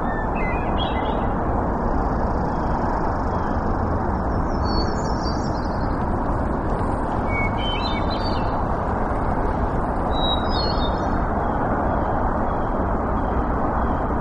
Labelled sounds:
Hermit Thrush (Catharus guttatus)
- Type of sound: song